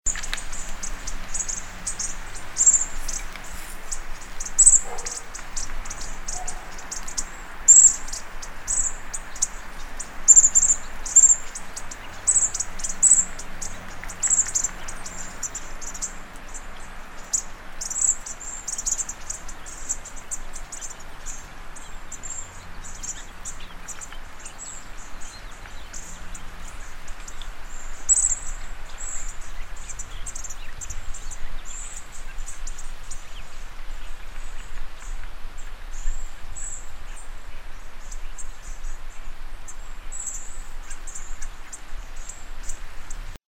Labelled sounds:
American Bushtit (Psaltriparus minimus)
- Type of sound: call
- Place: Swan Lake, Victoria, Vancouver Island, BC, Canada
- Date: 2012-09-09 09:52